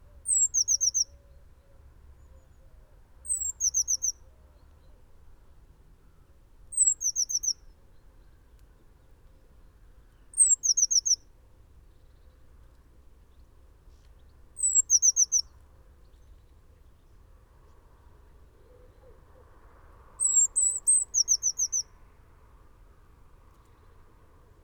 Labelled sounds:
Eurasian Blue Tit (Cyanistes caeruleus)